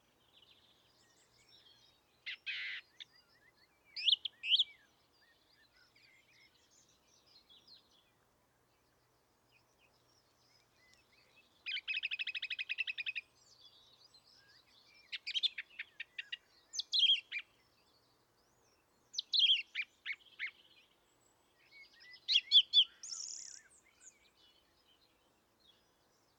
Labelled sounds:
Song Thrush (Turdus philomelos)
- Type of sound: song